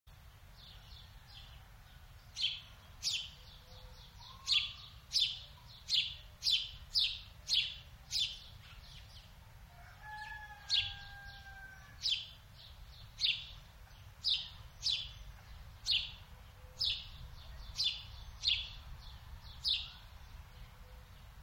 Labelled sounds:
House Sparrow (Passer domesticus)
- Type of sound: call, flight call
- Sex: female, male
- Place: oualidia, el jadida, marruecos, Morocco
- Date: 2017-06-21